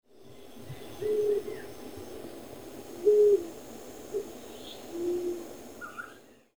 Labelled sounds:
Scaled Pigeon (Patagioenas speciosa)
- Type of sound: song
- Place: Manaus, Amazonas, Brazil
- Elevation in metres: 100
- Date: 2021-06-27 07:26